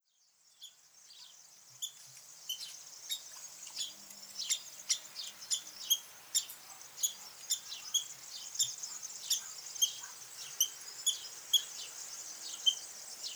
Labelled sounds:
Water Rail (Rallus aquaticus)
- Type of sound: call
- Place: Sentina Natural Regional Reserve, San Benedetto del Tronto, AP, Italy
- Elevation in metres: 0
- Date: 2018-03-13 14:00
- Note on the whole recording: Adult bird preening well hidden among reeds